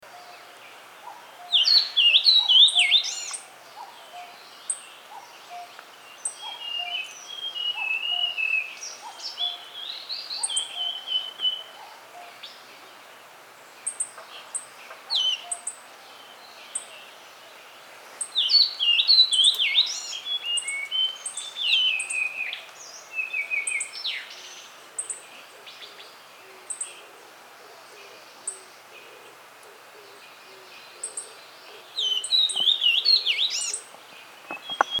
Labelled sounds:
David's Fulvetta (Alcippe davidi)
- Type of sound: song
- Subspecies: davidi
- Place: Hanzhong Shi, Shaanxi Sheng, China
- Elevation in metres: 650
- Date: 2016-05-16 07:41